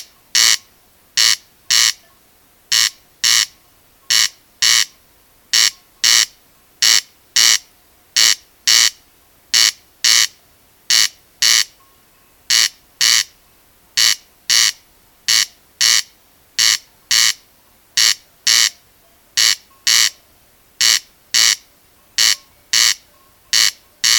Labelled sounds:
Corn Crake (Crex crex)
- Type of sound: song